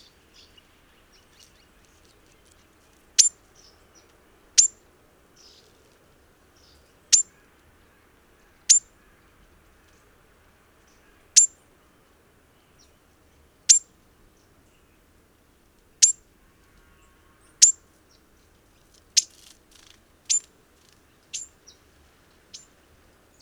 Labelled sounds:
Black-capped Warbling Finch (Microspingus melanoleucus)
- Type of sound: call